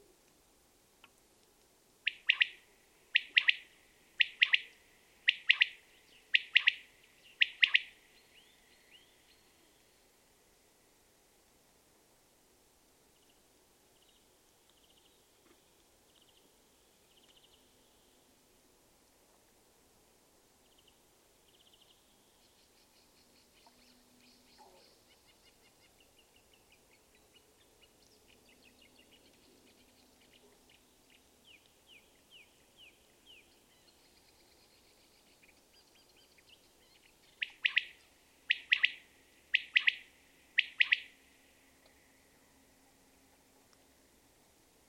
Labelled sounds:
Common Quail (Coturnix coturnix)
- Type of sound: song